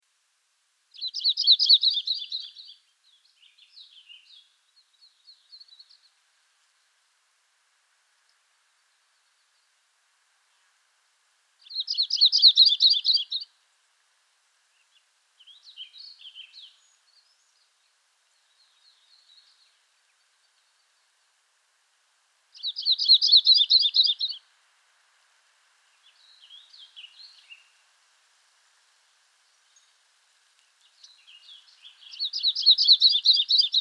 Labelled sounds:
Audubon's Warbler (Setophaga auduboni)
- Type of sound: song
- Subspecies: auduboni
- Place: Blue Lookout Road, White Mountains, Greenlee County, Arizona, United States
- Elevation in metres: 2700
- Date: 2019-05-30 16:32